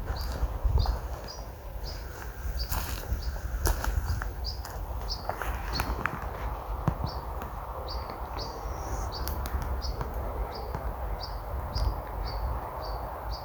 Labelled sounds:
European Pied Flycatcher (Ficedula hypoleuca)
- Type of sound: call
- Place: Białołęka, Warszawa, Mazowieckie, Poland
- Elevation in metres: 80
- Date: 2022-08-22 09:25
- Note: BirdNET says Pied Flycatcher, Merlin does as well, and the shape of the sonogram seems to match the ID. I think there were also some Pied Flycatchers in that general area at the time